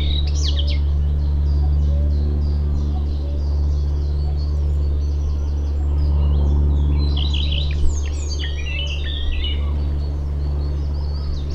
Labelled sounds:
Common Redstart (Phoenicurus phoenicurus)
- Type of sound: song